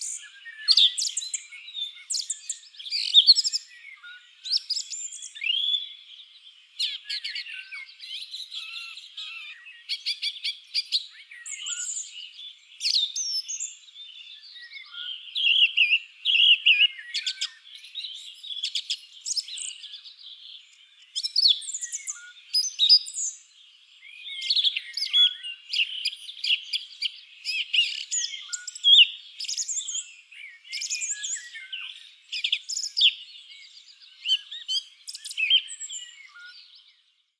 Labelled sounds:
Song Thrush (Turdus philomelos)
- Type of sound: song